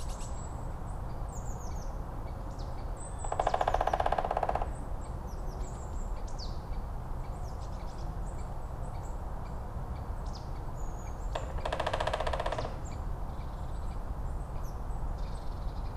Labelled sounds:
Black Woodpecker (Dryocopus martius)
- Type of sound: drumming